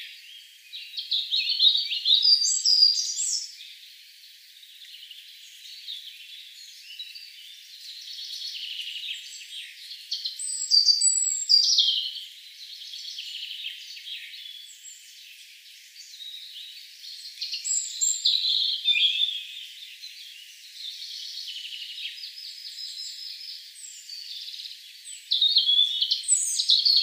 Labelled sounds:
European Robin (Erithacus rubecula)
- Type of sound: song